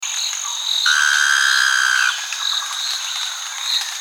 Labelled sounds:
Northern Bentbill (Oncostoma cinereigulare)
- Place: Santa Rosa National Park ~300, Costa Rica
- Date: 2006-05-01